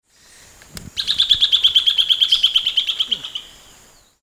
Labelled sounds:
Point-tailed Palmcreeper (Berlepschia rikeri)
- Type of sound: Song
- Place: Otorongo Lodge, Loreto, Peru
- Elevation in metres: 85
- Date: 2011-08-06 14:23
- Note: After playback. In moriche palms in lodge garden. 1 bout only